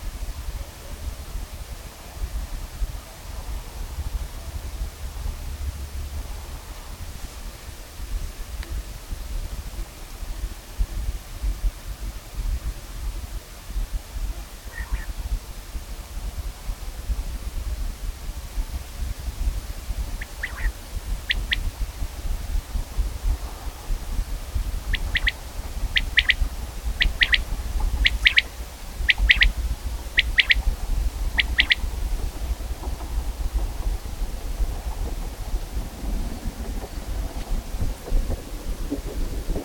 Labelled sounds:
Common Quail (Coturnix coturnix)